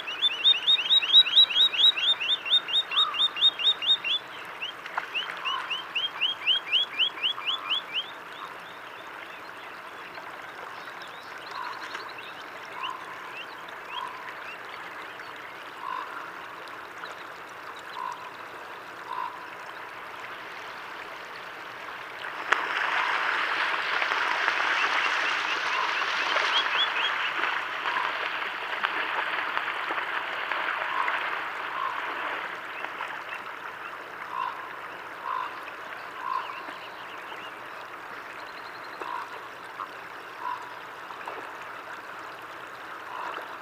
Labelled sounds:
Spotted Sandpiper (Actitis macularius)
- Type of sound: song